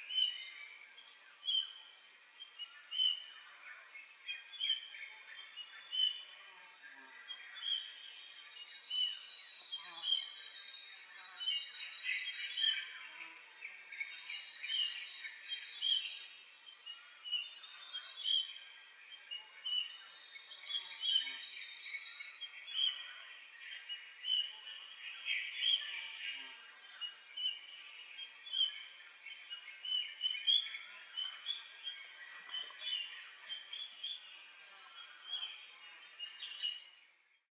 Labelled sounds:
White-starred Robin (Pogonocichla stellata)
- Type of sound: song